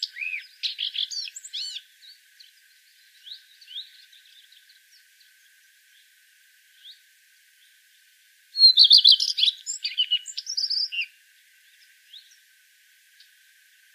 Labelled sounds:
Common Redstart (Phoenicurus phoenicurus)